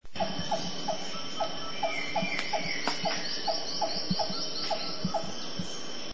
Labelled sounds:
Red-throated Barbet (Psilopogon mystacophanos)
- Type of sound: song
- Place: Malaysia Taman Negara, Pahang, Malaysia